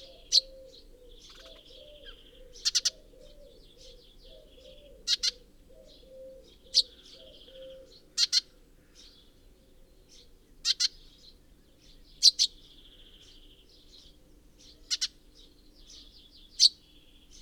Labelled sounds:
Eurasian Tree Sparrow (Passer montanus)
- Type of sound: call